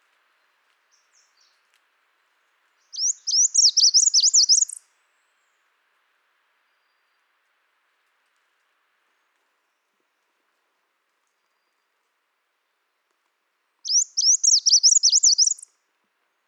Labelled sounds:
Hartert's Leaf Warbler (Phylloscopus goodsoni)